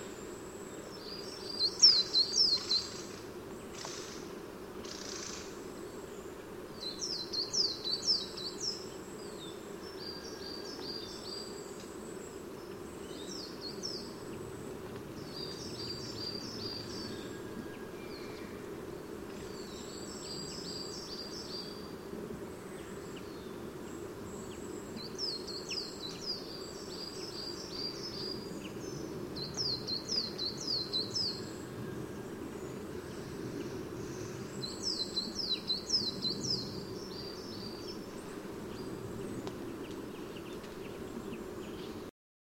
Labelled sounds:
Coal Tit (Periparus ater)
- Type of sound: song